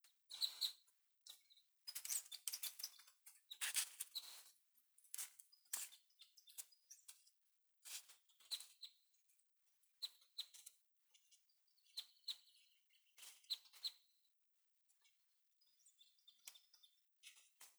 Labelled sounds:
Red Crossbill (Loxia curvirostra)
- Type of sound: N3 calltype, call, flight call
- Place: Erlangen-Höchstadt (near Forst Tennenlohe), Mittelfranken, Bayern, Germany
- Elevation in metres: 320
- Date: 2020-06-14 14:30